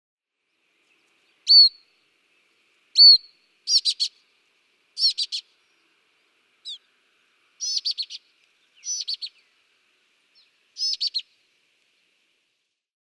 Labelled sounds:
Ground Tit (Pseudopodoces humilis)
- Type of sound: call
- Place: Yushu airport area, Qinghai, China
- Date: 2019-07-12 14:00